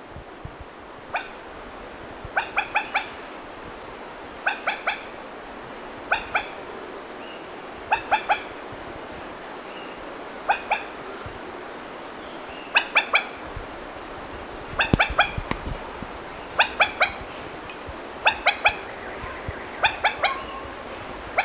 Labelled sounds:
Black-throated Huet-huet (Pteroptochos tarnii)
- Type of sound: call